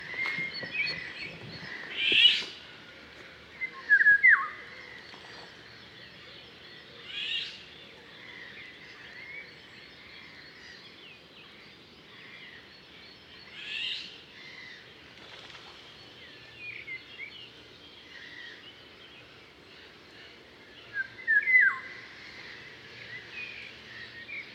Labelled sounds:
Eurasian Golden Oriole (Oriolus oriolus)
- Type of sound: call, song
- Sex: male
- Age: adult
- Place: Arrondissement de Mons (near Hensies), Hainaut, Wallonia, Belgium
- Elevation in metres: 20
- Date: 2023-05-14 08:00
- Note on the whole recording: Two males interacting. One with the call and the second with the song. +6dB